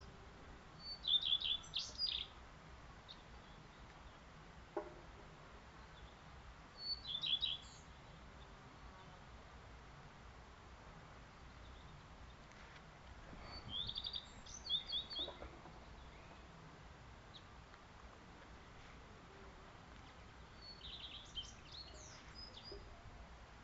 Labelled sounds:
Common Redstart (Phoenicurus phoenicurus)
- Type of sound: song
- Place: Cheboksary, gorod Cheboksary, Chuvashia, Russian Federation
- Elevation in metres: 110
- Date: 2013-06-23 12:30